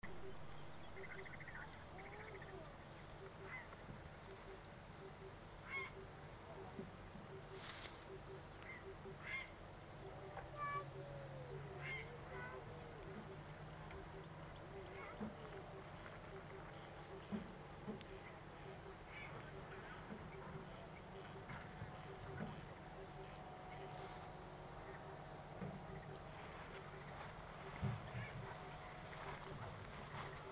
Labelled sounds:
Oriental Cuckoo (Cuculus optatus)
- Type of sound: song
- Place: Vorotynsky District, Nizhegorodskaya oblast, Russian Federation
- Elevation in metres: 130
- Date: 2013-06-16 19:30